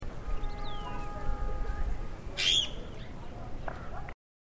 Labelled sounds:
Slaty-headed Parakeet (Psittacula himalayana)
- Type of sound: call
- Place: Sarahan, Shimla, Himachal Pradesh, India
- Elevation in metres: 2200
- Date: 2013-01-26 12:00